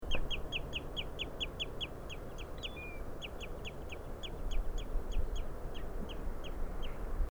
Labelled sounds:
Common Redshank (Tringa totanus)
- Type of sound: alarm call
- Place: Road End (near Virkie), Shetland Islands, Scotland, United Kingdom
- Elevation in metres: 0
- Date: 2020-01-04 14:30
- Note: Alarm call from bird on shoreline